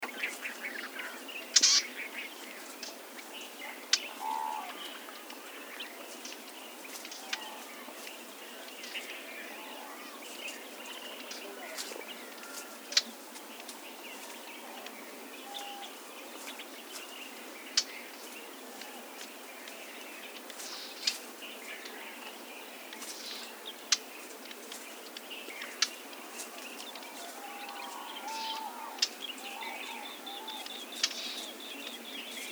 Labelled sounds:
Lesser Whitethroat (Curruca curruca)
- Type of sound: call
- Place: West of Chhari Lake, Kutch, Gujarat (1), India
- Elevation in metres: 10
- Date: 2013-01-29 06:30
- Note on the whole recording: Two call types on this track can be heard at the very beginning. Fairly common species wintering at this locality